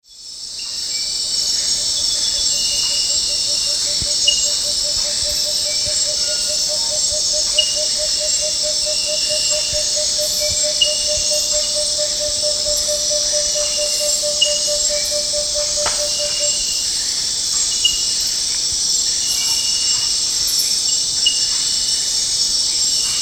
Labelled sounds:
Tawny-bellied Screech Owl (Megascops watsonii)
- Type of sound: song
- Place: ExplorNapo and ACTS, Loreto, Peru
- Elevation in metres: 100
- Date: 2011-08-10 20:30
- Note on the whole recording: Not seen. Terra firme forest. Different individual from next cut